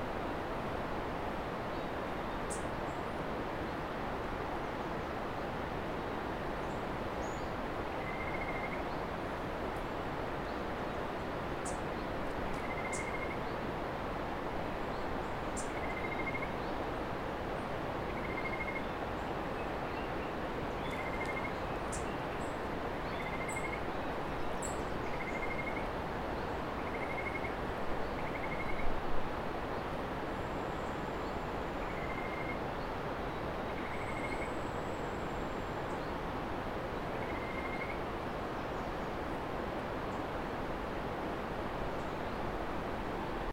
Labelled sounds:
Spillmann's Tapaculo (Scytalopus spillmanni)